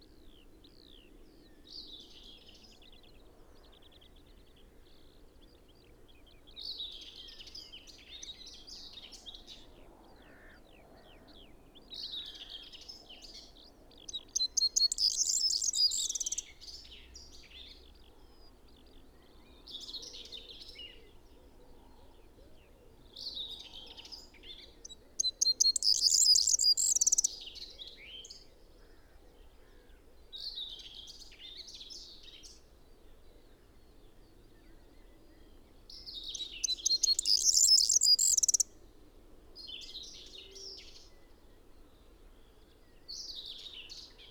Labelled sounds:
Corn Bunting (Emberiza calandra)
- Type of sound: song